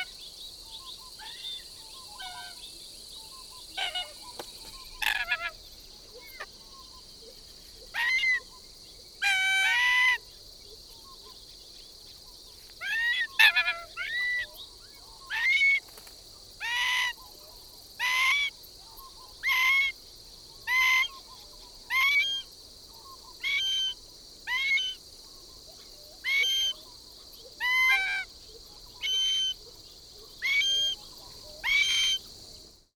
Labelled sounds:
Red-tailed Black Cockatoo (Calyptorhynchus banksii)
- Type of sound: call